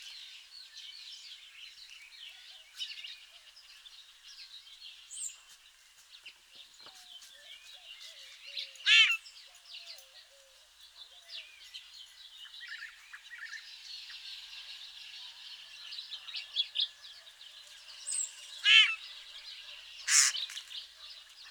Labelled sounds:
Black-vented Oriole (Icterus wagleri)